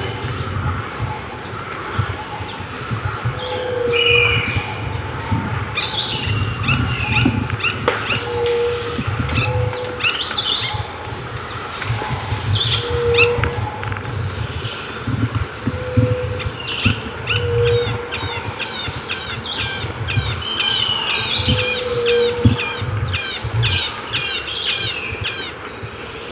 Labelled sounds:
Pallid Dove (Leptotila pallida)
- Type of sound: call